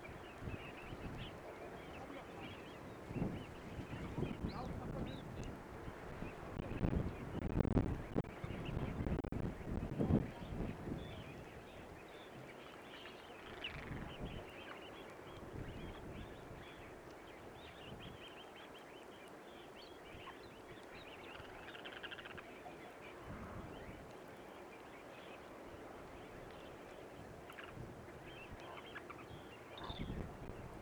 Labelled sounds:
Dunlin (Calidris alpina)